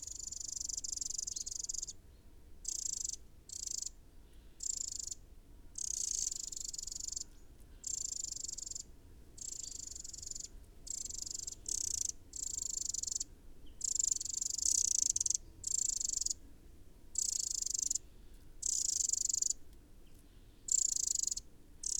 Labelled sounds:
Eurasian Wren (Troglodytes troglodytes)
- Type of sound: call